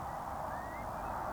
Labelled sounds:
Eurasian Curlew (Numenius arquata)
- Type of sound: nocturnal flight call
- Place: Arrondissement de Lisieux (near Petiville), Calvados, Normandie, France
- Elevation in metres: 20
- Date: 2023-04-19 23:00